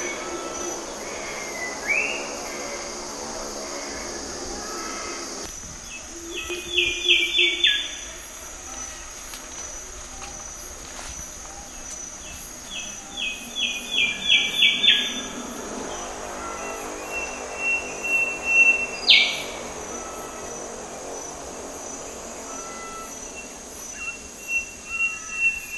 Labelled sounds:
Drab Whistler (Pachycephala griseonota)
- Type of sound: song